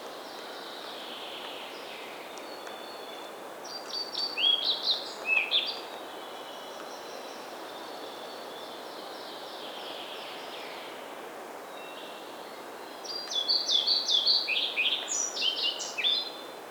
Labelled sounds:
European Pied Flycatcher (Ficedula hypoleuca)
- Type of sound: song